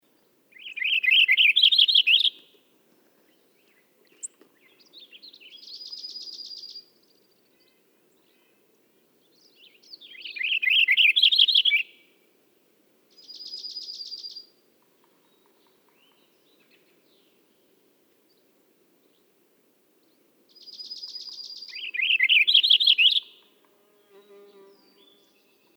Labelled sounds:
Purple Finch (Haemorhous purpureus)
- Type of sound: song
- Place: Deadwood Road, Placer County, California, United States
- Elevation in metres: 1500
- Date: 2021-06-10 06:41